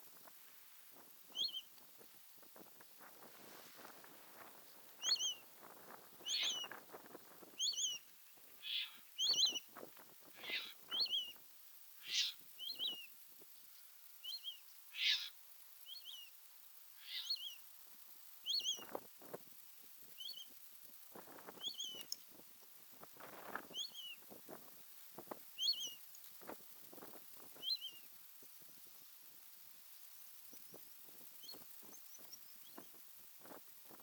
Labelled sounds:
Caspian Tern (Hydroprogne caspia)
- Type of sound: begging call, flight call
- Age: adult, juvenile
- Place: Arrondissement des Sables-d'Olonne (near Jard-sur-Mer), Vendée, Pays de la Loire, France
- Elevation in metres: 0
- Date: 2021-08-29 10:30
- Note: Birds flying just above the recorder. 1 Ad & 1 cy Editing : Noise Reduction ; High Pass Filtering: 1500 Hz (12 dB) Teensy Recorder